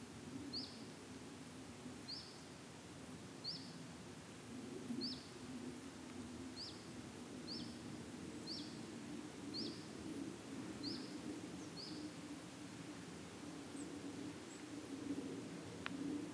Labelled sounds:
Common Chiffchaff (Phylloscopus collybita)
- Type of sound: call